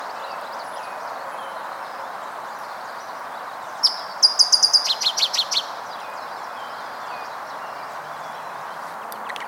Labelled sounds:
California Towhee (Melozone crissalis)
- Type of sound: song
- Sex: male
- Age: adult
- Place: East Portal Park Sacramento, Sacramento County, California, United States
- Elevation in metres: 10
- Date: 2022-04-16 08:37
- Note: Same bird as in 0836 recording